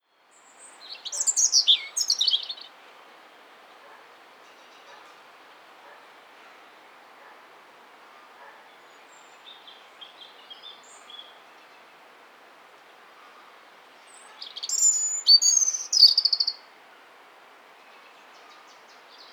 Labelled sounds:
European Robin (Erithacus rubecula)
- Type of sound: song
- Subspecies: rubecula
- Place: Madeira, Madeira, Portugal
- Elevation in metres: 850
- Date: 2016-05-02 09:50